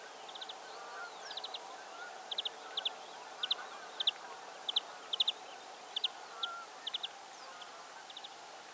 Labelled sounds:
European Greenfinch (Chloris chloris)
- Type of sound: flight call
- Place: Kalmthout, Antwerpen, Vlaanderen, Belgium
- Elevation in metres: 30
- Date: 2018-10-05 00:00